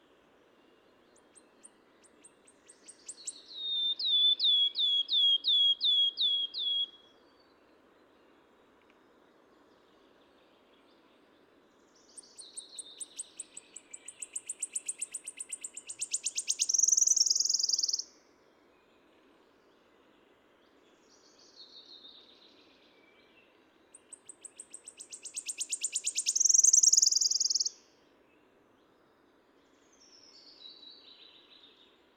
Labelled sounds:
Wood Warbler (Phylloscopus sibilatrix)
- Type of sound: song